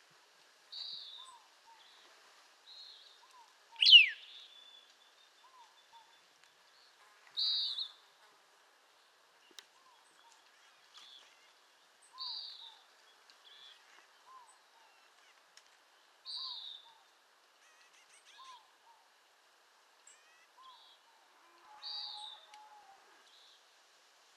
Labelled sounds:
Western Wood Pewee (Contopus sordidulus)